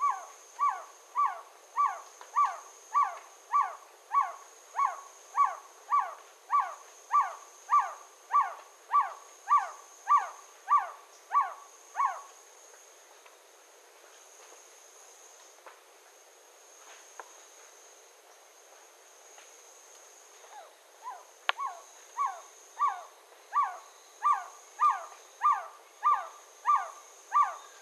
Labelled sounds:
Choco Trogon (Trogon comptus)